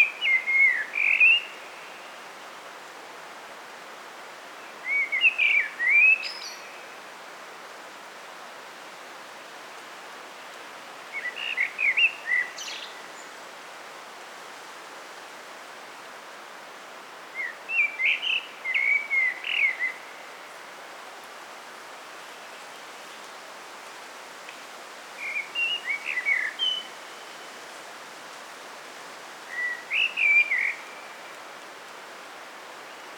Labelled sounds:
Common Blackbird (Turdus merula)
- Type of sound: song